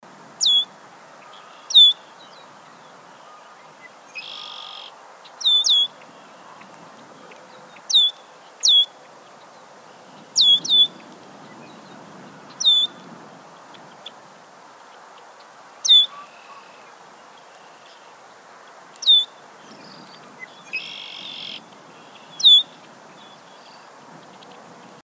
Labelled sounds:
Red-winged Blackbird (Agelaius phoeniceus)
- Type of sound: call
- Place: Prairie Green, Kane County, Illinois, United States
- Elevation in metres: 220
- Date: 2016-04-07 06:54